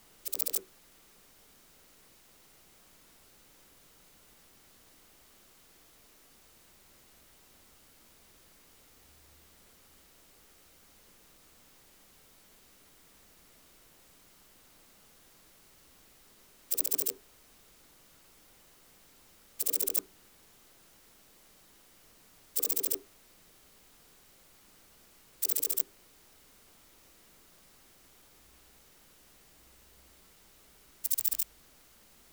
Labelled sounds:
Graceful Bush-cricket (Pachytrachis gracilis)
- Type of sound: calling song
- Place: Foiba di Basovizza, loc1, Italy
- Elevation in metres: 380
- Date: 1995-11-01 01:35